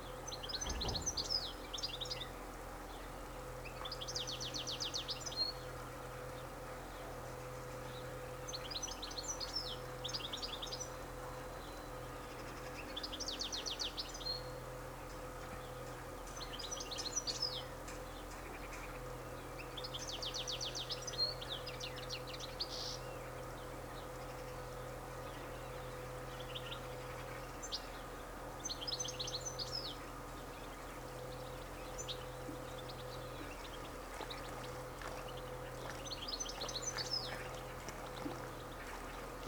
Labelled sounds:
European Goldfinch (Carduelis carduelis)